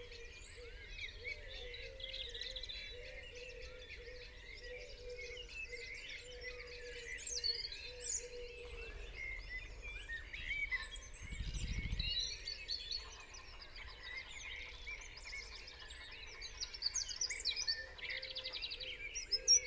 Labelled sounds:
Eurasian Wren (Troglodytes troglodytes)
- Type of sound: song